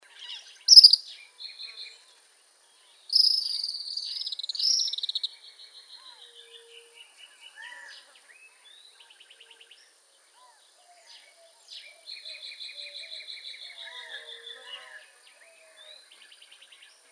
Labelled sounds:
Tropical Kingbird (Tyrannus melancholicus)
- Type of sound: call
- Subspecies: satrapa
- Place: Las Cabras, Álamos, Sonora, Mexico
- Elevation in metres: 300
- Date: 2018-07-21 07:59